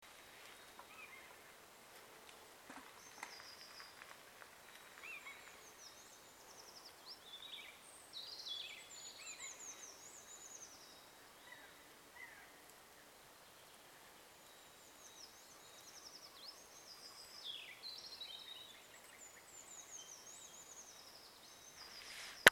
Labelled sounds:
Eurasian Treecreeper (Certhia familiaris)
- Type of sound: song
- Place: Olsztyn, Olsztyn County, Warmian-Masurian Voivodeship, Poland
- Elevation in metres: 128
- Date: 2024-03-30 12:00